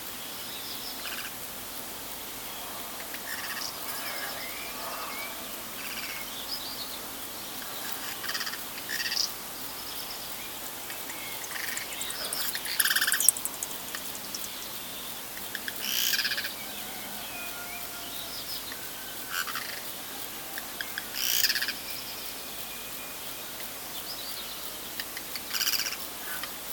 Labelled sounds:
Black Redstart (Phoenicurus ochruros)
- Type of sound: subsong
- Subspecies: gibraltariensis
- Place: Ahigal, Cáceres, Extremadura, Spain
- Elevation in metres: 380
- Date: 2022-04-18 07:00